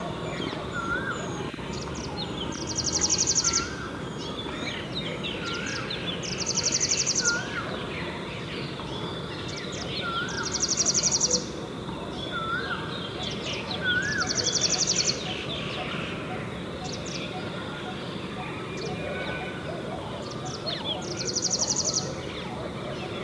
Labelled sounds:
Grey-breasted Prinia (Prinia hodgsonii)
- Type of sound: song
- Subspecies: rufula
- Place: Dehradun, Dehradun, Uttarakhand, India
- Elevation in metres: 600
- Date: 2019-04-13 06:23